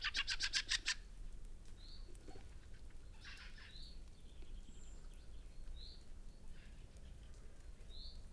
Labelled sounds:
Fieldfare (Turdus pilaris)
- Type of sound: call, flight call
- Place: Ryedale District (near West Heslerton), North Yorkshire, England, United Kingdom
- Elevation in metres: 160
- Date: 2018-04-09 05:40